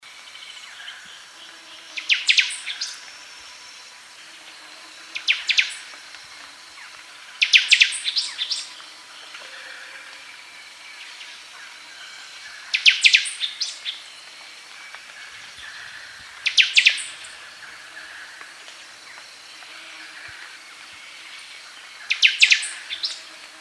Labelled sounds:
Buffy-fronted Seedeater (Sporophila frontalis)
- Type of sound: song
- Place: Parque do Zizo, Tapiraí, São Paulo, Brazil
- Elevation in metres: 670
- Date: 2007-04-04 6:15
- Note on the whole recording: DCB 575-1